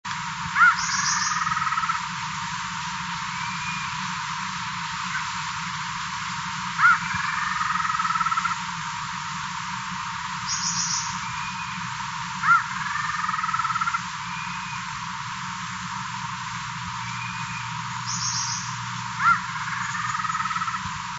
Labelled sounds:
Black-crowned Antshrike (Thamnophilus atrinucha)
- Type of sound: call
- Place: Tinalandia, Pichincha, Ecuador
- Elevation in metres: 700
- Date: 1990-07-17